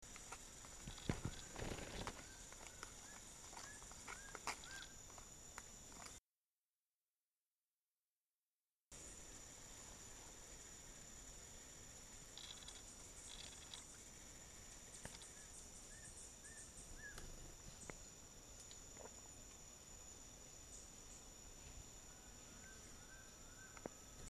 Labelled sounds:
Masked Trogon (Trogon personatus)
- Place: Santa Cecilia, Serrania de San Lucas, Colombia
- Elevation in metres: 1550
- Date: 2010-01-08 09:30